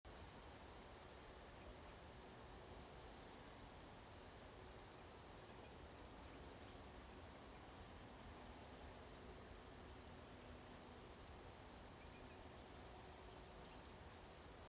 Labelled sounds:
River Warbler (Locustella fluviatilis)
- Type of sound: song
- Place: Enköping Municipality, Uppsala County, Sweden
- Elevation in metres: 0
- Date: 2022-06-12 23:10